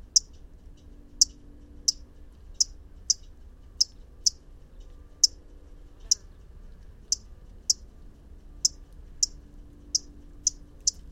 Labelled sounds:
MacGillivray's Warbler (Geothlypis tolmiei)
- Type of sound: call